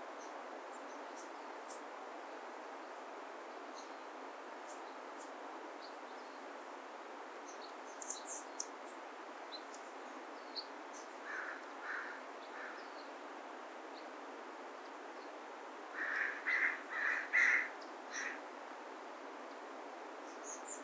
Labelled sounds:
American Crow (Corvus brachyrhynchos)
- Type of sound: call